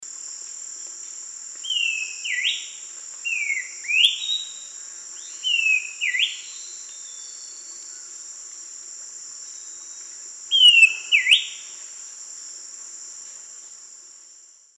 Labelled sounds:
Varzea Schiffornis (Schiffornis major)
- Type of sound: song
- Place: Rio Javarí, AM. Reserva Natural Palmarí, Brazil
- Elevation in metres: 80
- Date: 2003-09-22 11:30
- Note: Várzea forest on trail west of lodge, near river